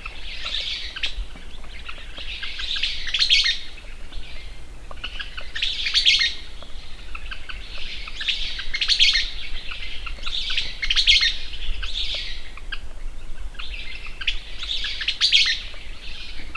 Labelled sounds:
Western Kingbird (Tyrannus verticalis)
- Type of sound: song